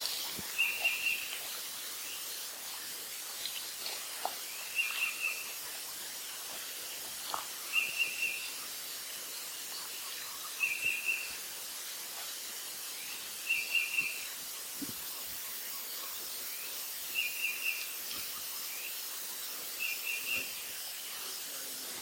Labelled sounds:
Green Shrike-Vireo (Vireolanius pulchellus)
- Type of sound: song
- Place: Pipeline road - begin, Panama
- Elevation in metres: 70
- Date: 2015-03-28 09:00